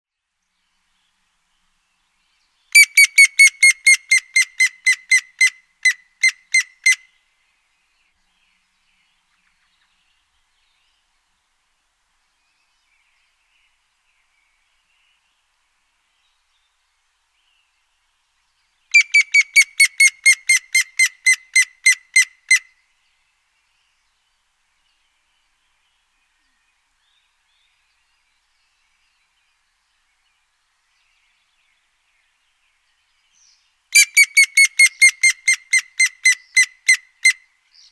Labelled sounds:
Grey-headed Woodpecker (Picus canus)
- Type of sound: song
- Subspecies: canus
- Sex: male
- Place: Gmina Bircza (near Bircza), przemyski, Województwo podkarpackie, Poland
- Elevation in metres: 280
- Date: 2017-03-21 16:30